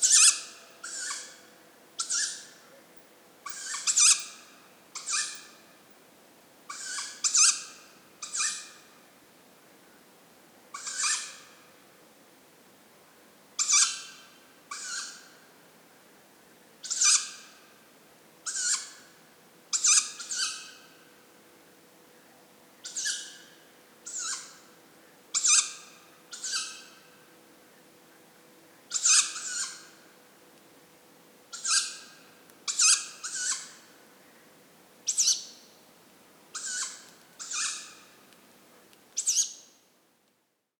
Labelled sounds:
Tawny Owl (Strix aluco)
- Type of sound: begging call